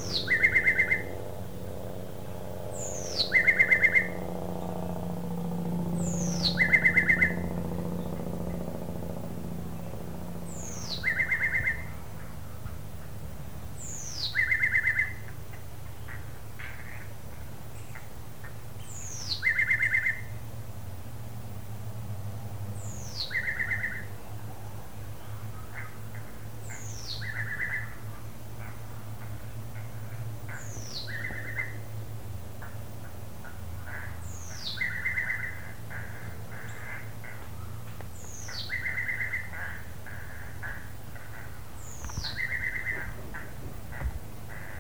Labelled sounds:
White-breasted Wood Wren (Henicorhina leucosticta)
- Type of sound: song